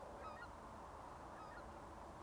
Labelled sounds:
Greater White-fronted Goose (Anser albifrons)
- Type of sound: call, flight call
- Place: Gmina Osieczna (near Wojnowice), leszczyński, Wielkopolskie, Poland
- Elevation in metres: 70
- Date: 2021-03-12 18:06
- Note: Meadows very close to lake complex. Recorder Zoom H1N. No edit